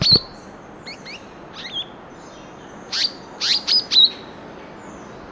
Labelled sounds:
Seychelles Paradise Flycatcher (Terpsiphone corvina)
- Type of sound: call
- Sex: female, male
- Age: adult
- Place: La Passe, La Digue, Seychelles
- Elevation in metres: 20
- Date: 2022-02-20 16:00